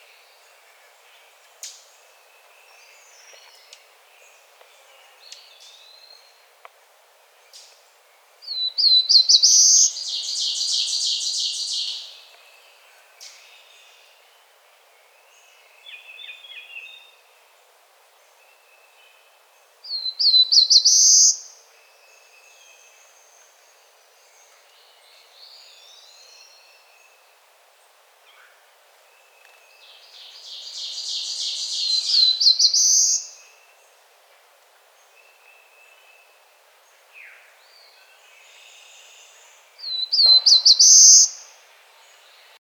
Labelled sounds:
Black-throated Blue Warbler (Setophaga caerulescens)
- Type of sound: song